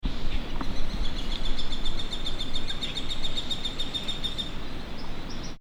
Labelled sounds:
Brown Goshawk (Accipiter fasciatus)
- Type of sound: begging call, call
- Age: juvenile
- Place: North Narrabeen, New South Wales, Australia
- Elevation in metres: 20
- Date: 2015-11-06 15:00
- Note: Juvenile. Bird still had some downy feathers around face. Tail not fully grown